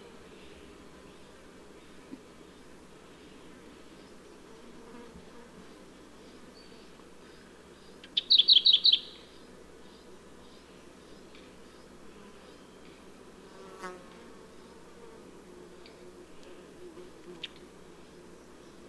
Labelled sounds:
Sulphur-bellied Warbler (Phylloscopus griseolus)
- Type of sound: song